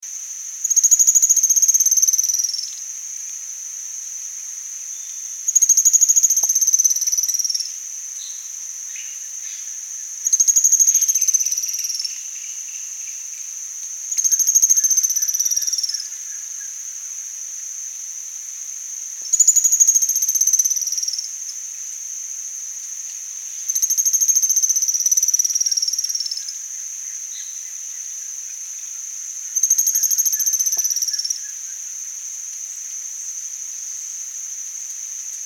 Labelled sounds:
White-wedged Piculet (Picumnus albosquamatus)
- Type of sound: song
- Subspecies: albosquamatus
- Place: Pousada Caiman, Miranda, MS, Brazil
- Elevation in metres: 120
- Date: 2006-07-02 08:00